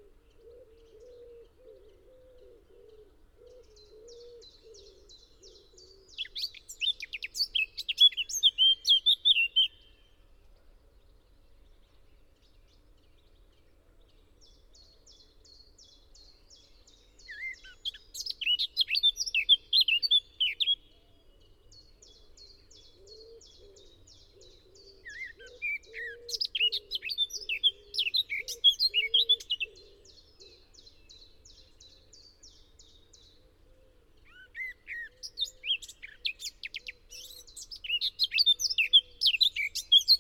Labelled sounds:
Eurasian Blackcap (Sylvia atricapilla)
- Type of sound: song